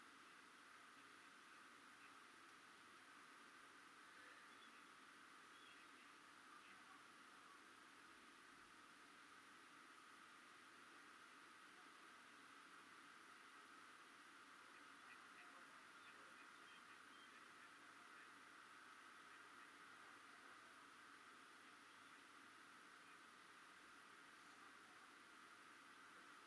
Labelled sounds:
Gadwall (Mareca strepera)
- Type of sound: nocturnal flight call
- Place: Plaça Vila VNG - Catalunya, Spain
- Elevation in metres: 20
- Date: 2020-04-05 23:52